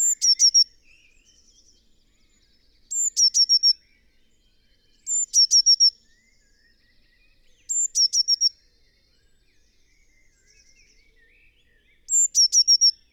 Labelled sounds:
Eurasian Blue Tit (Cyanistes caeruleus)
- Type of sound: song